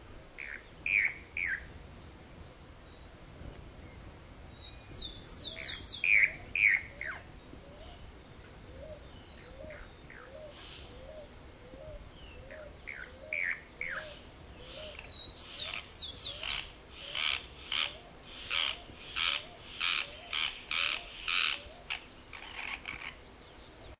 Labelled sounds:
Brown Cacholote (Pseudoseisura lophotes)
- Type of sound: call